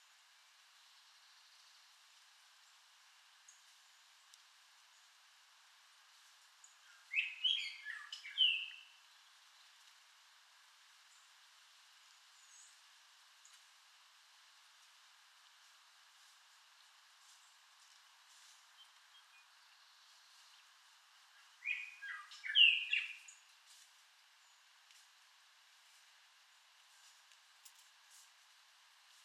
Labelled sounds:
Blue Mockingbird (Melanotis caerulescens)
- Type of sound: song